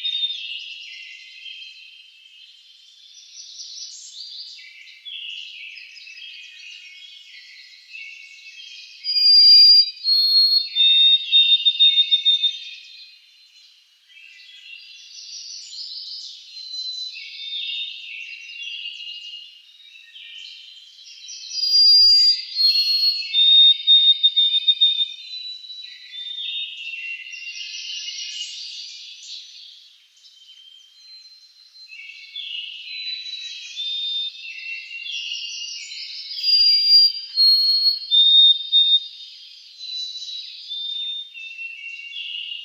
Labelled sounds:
White-throated Sparrow (Zonotrichia albicollis)
- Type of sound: song